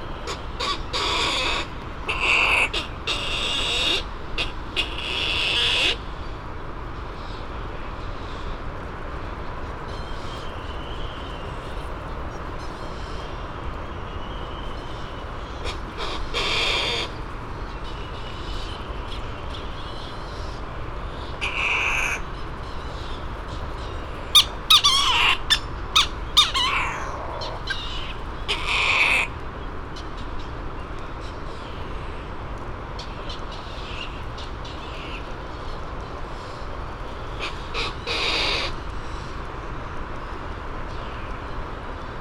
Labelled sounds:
Bonin Petrel (Pterodroma hypoleuca)